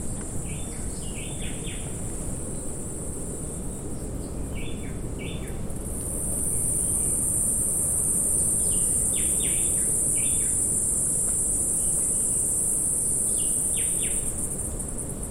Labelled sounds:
Buff-breasted Wren (Cantorchilus leucotis)
- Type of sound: call
- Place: Between el Cabo San Juan and Arrecifes, Tayrona National Park, Santa Marta, Magdalena, Colombia
- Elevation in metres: 100
- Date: 2017-01-06 17:30
- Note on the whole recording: Second cut of the invididual as XC388390